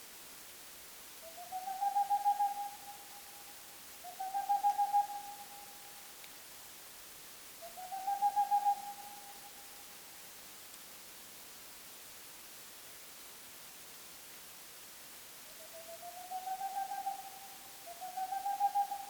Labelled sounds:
Boreal Owl (Aegolius funereus)